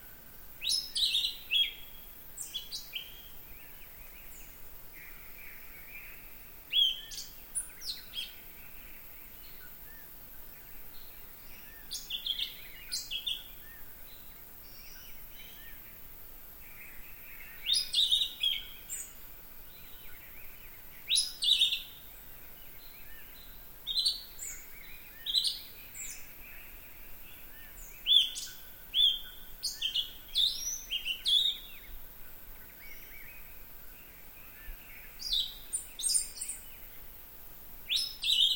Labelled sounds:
Yellow-legged Thrush (Turdus flavipes)
- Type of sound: song
- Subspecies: flavipes
- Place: PETP Jacarandá, Teresópolis, State of Rio de Janeiro, Brazil
- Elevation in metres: 1100
- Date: 2016-10-30 11:30